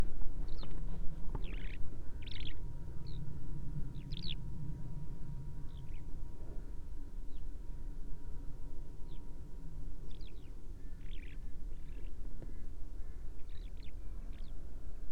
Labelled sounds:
Eurasian Skylark (Alauda arvensis)
- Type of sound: call, flight call
- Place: Ryedale District (near Helperthorpe), North Yorkshire, England, United Kingdom
- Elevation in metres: 80
- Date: 2016-10-22 08:41